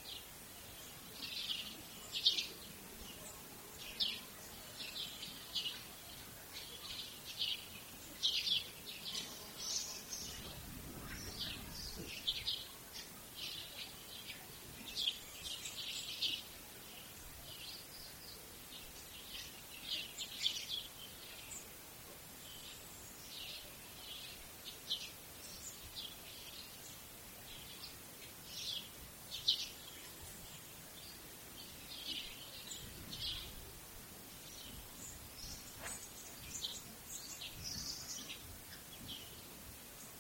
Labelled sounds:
Black-capped White-eye (Zosterops atricapilla)
- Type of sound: song